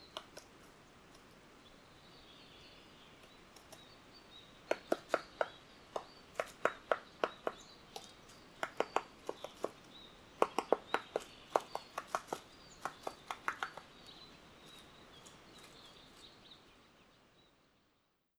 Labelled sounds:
Eurasian Three-toed Woodpecker (Picoides tridactylus)
- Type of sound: pecking